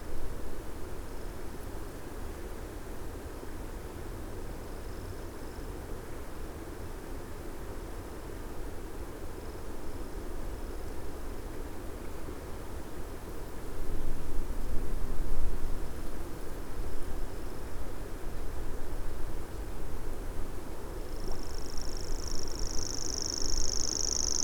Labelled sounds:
Common Grasshopper Warbler (Locustella naevia)
- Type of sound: song